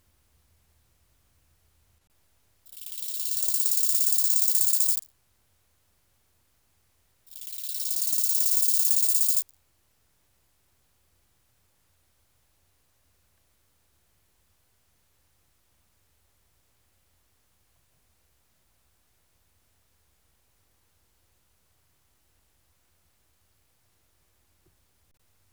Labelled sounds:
Chorthippus biguttulus
- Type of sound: calling song